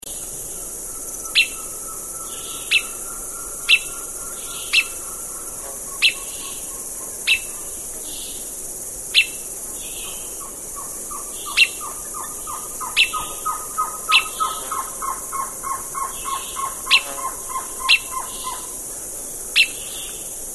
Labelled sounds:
White-shouldered Fire-eye (Pyriglena leucoptera)
- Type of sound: call
- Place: Serra do Prata, Sambaqui Rd, S of Morretes, e Paraná, Brazil
- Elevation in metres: 15
- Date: 1998-12-16 12:11